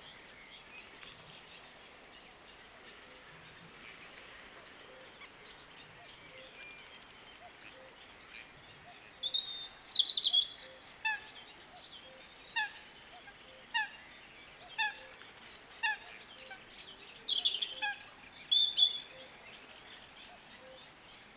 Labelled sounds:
European Robin (Erithacus rubecula)
- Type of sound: song